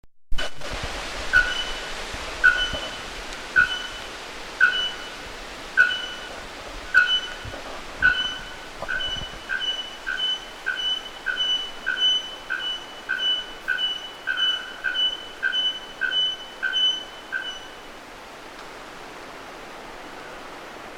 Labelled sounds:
Bare-throated Bellbird (Procnias nudicollis)
- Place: Jejui-mi, RN Bosque Mbaracayú, Canindeyú, Paraguay
- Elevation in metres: 180
- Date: 2023-07-13 11:00